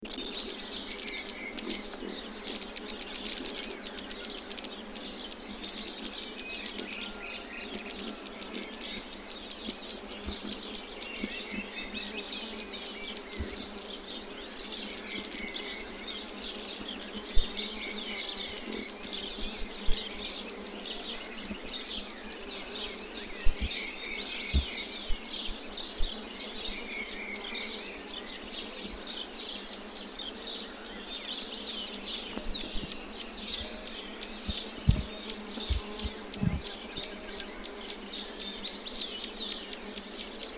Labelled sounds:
Violet-capped Woodnymph (Thalurania glaucopis)
- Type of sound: flight call
- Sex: male
- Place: Brotas, São Paulo, Brazil
- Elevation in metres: 650
- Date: 2011-09-19 05:30